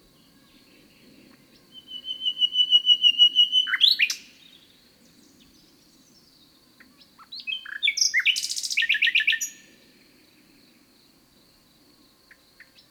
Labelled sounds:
Common Nightingale (Luscinia megarhynchos)
- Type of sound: song